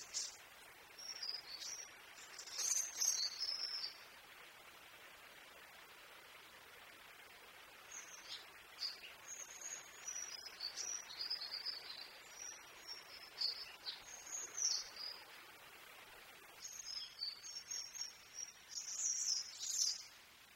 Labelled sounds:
Rufous-browed Flycatcher (Anthipes solitaris)